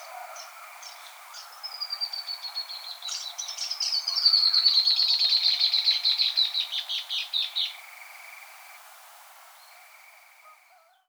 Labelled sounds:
Russet-mantled Softtail (Thripophaga berlepschi)
- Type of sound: duet
- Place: Cresta San Lorenzo, Amazonas, Peru
- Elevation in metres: 3100
- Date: 2023-03-08 08:00